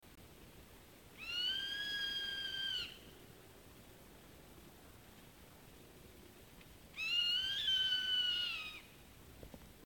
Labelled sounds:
Zone-tailed Hawk (Buteo albonotatus)
- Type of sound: call, song
- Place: Serra Grande-Pão de Açúcar-alagoas-Brasil, Brazil
- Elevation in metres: 320
- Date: 2012-12-01 06:00